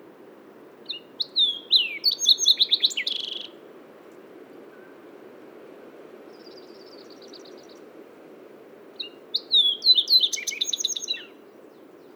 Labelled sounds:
Thick-billed Fox Sparrow (Passerella megarhyncha)
- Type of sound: song